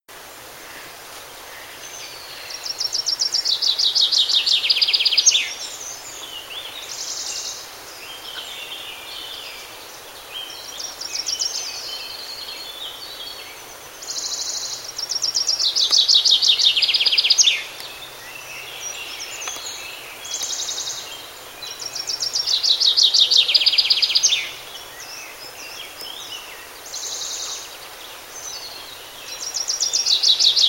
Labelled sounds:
Western Bonelli's Warbler (Phylloscopus bonelli)
- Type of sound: song
- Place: La Teste-de-Buch, Gironde, Aquitaine, France
- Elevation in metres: 30